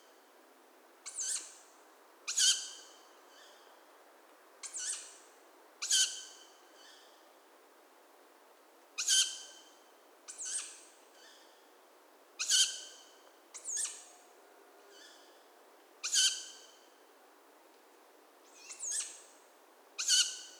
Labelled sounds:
Tawny Owl (Strix aluco)
- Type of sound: begging call